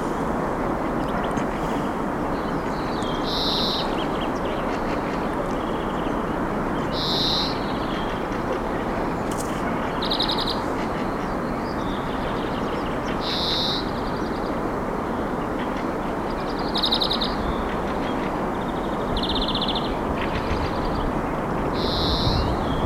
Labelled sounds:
European Greenfinch (Chloris chloris)